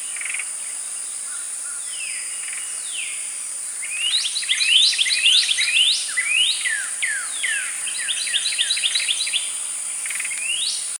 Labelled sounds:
Red-headed Woodpecker (Melanerpes erythrocephalus)
- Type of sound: call